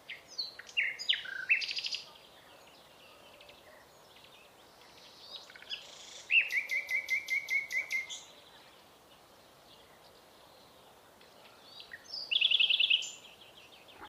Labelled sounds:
Common Nightingale (Luscinia megarhynchos)
- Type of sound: song